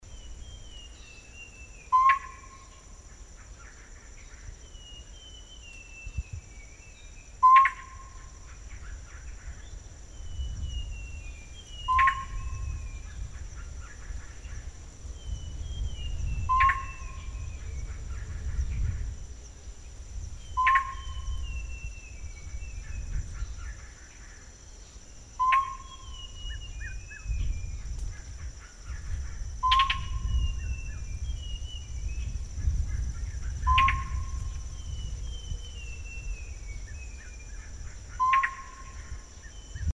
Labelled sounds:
Swamp Boubou (Laniarius bicolor)
- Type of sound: song
- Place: Santa Ambuleia, Angola
- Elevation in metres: 130
- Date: 2019-10-25 16:30